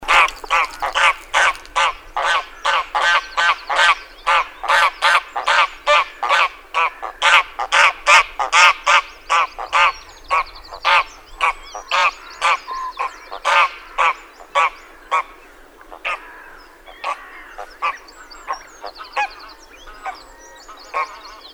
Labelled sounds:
Greylag Goose (Anser anser)
- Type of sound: call
- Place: Lakenheath, Suffolk, United Kingdom
- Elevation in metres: 40
- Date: 2013-04-03 06:10